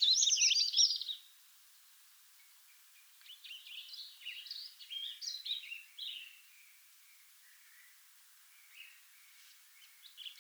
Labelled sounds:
Warbling Vireo (Vireo gilvus)
- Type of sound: subsong